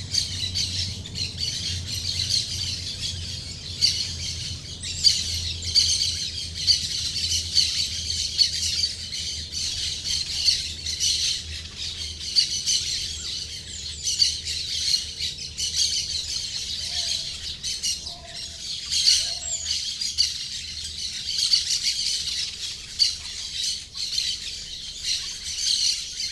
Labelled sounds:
Yellow-chevroned Parakeet (Brotogeris chiriri)
- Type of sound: song